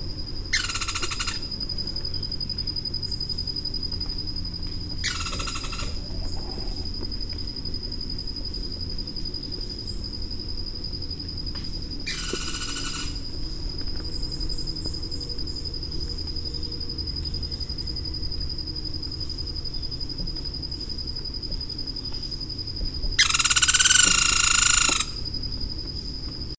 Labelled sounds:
Sepia-capped Flycatcher (Leptopogon amaurocephalus)
- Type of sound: song